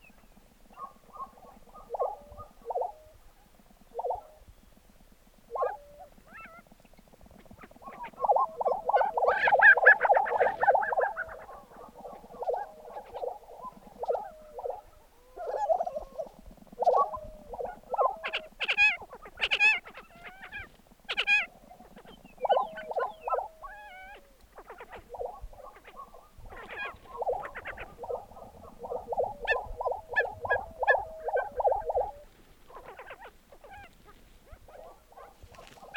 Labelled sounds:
Lesser Prairie Chicken (Tympanuchus pallidicinctus)
- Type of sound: male lekking sounds